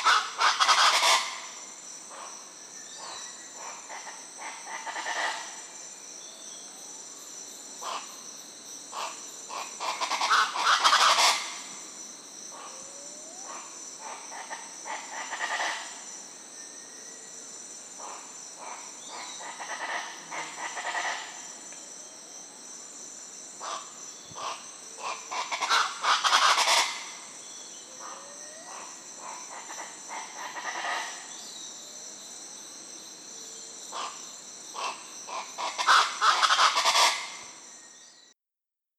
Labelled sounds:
Colombian Chachalaca (Ortalis columbiana)
- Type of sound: song